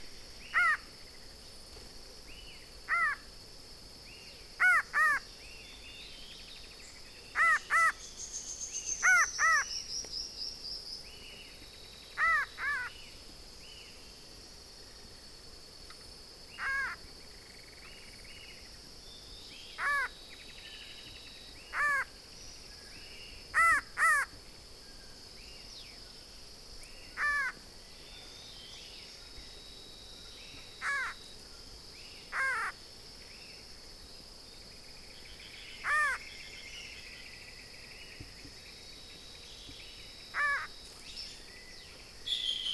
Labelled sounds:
Planalto Slaty Antshrike (Thamnophilus pelzelni)
- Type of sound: call
- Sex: male
- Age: adult
- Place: Poções, State of Bahia, Brazil
- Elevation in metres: 950
- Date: 2023-03-19 8:05